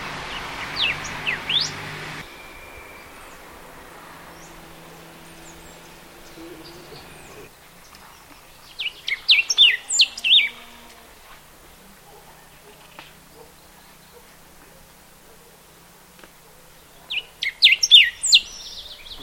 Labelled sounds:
Golden-billed Saltator (Saltator aurantiirostris)
- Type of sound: song
- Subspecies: iteratus
- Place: Cruz Conga, Cajamarca, Peru
- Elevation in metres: 3300
- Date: 2014-05-16 08:30